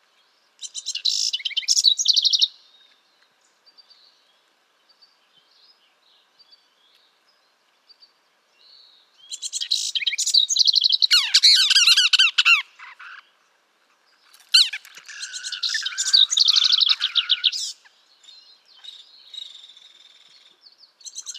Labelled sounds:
Cassin's Kingbird (Tyrannus vociferans)
- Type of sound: call